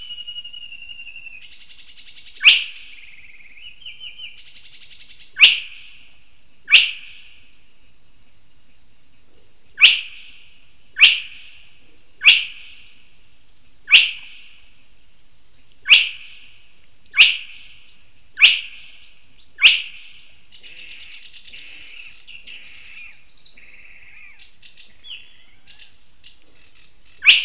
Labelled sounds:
Spotted Crake (Porzana porzana)
- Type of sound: song